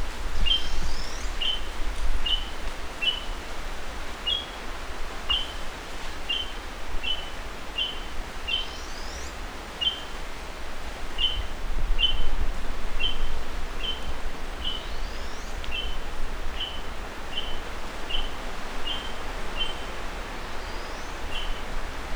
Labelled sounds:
White-breasted Wood Wren (Henicorhina leucosticta)
- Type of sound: call
- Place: Chan Chich lodge, Belize
- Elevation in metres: 140
- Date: 2019-03-06 10:39